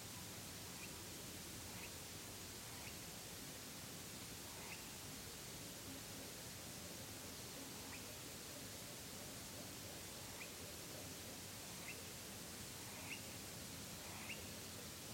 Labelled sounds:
Eurasian Stone-curlew (Burhinus oedicnemus)